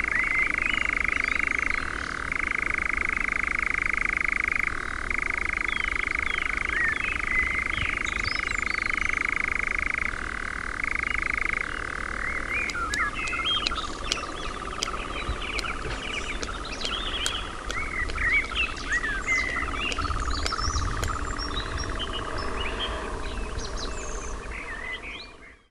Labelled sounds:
European Nightjar (Caprimulgus europaeus)
- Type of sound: song